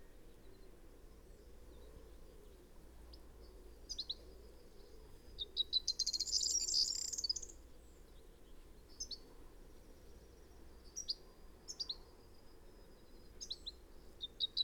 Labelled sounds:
Corn Bunting (Emberiza calandra)
- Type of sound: song